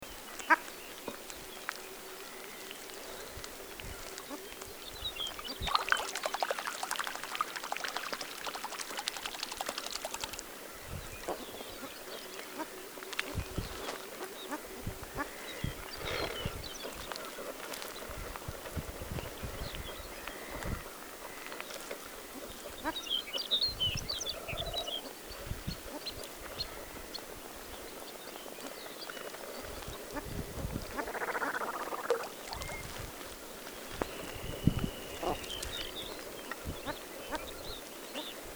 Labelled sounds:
Long-tailed Duck (Clangula hyemalis)
- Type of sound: call
- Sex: female, male
- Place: Gaswell Road, Barrow, North Slope Borough, Alaska, United States
- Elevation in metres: 0
- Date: 2015-06-12 12:06
- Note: Pair feeding